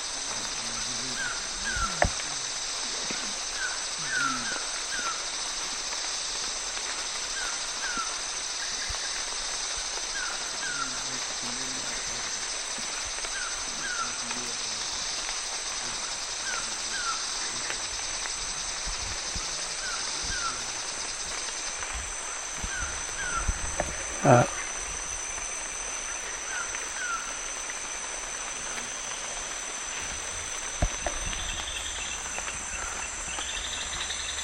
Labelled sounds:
Olive Long-tailed Cuckoo (Cercococcyx olivinus)
- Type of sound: song